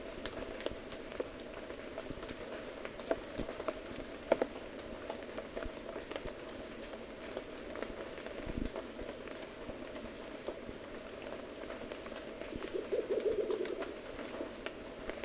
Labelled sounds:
Band-bellied Owl (Pulsatrix melanota)
- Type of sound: song